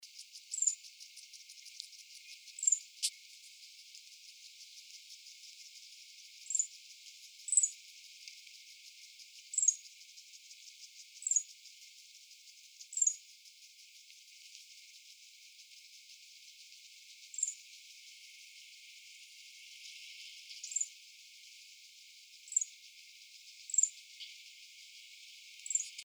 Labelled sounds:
Pale-billed Flowerpecker (Dicaeum erythrorhynchos)
- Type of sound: call
- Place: Tiswadi (near Corlim), North Goa, Goa, India
- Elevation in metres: 0
- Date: 2014-11-30 10:30